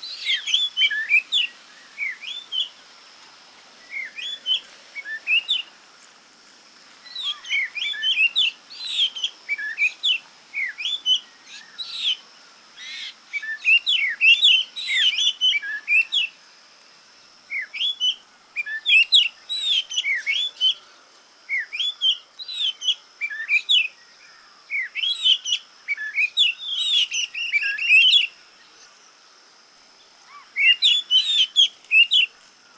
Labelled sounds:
Rufous-necked Laughingthrush (Pterorhinus ruficollis)